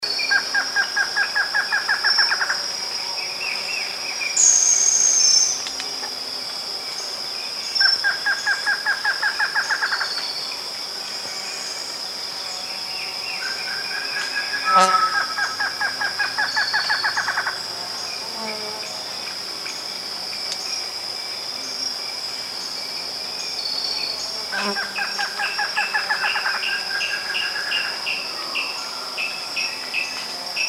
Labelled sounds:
Sooretama Slaty Antshrike (Thamnophilus ambiguus)
- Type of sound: duet, song
- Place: Reserva Natural da Vale do Rio Doce, ES, Brazil
- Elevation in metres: 40
- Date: 2001-01-15 06:20